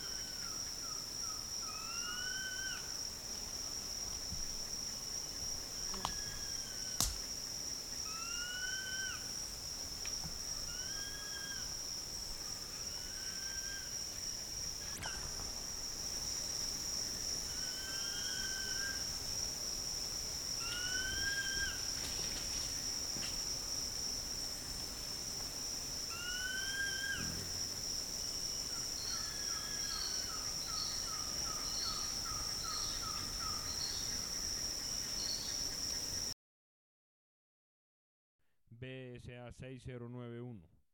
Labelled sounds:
Rufous-tailed Flatbill (Ramphotrigon ruficauda)